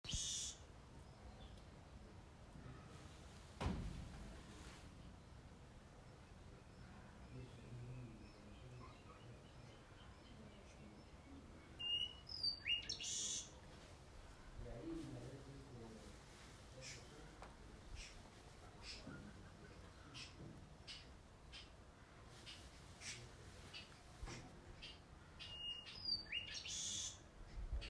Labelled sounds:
Peruvian Meadowlark (Leistes bellicosus)
- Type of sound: song
- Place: San Sebastian (near Loja), Loja, Loja, Ecuador
- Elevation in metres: 2400
- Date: 2020-11-08 07:30